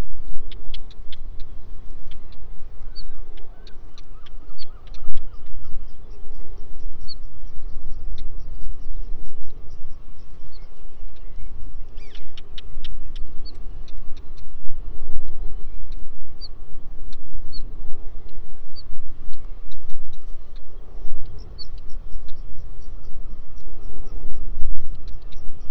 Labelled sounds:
Northern Wheatear (Oenanthe oenanthe)
- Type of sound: call